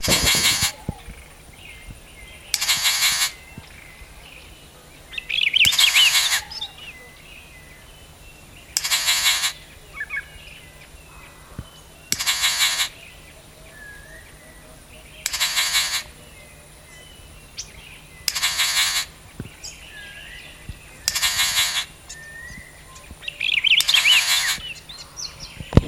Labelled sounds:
Black Boubou (Laniarius nigerrimus)
- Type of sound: call
- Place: Manda Island, Kenya
- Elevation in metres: 0
- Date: 2012-03-25 08:00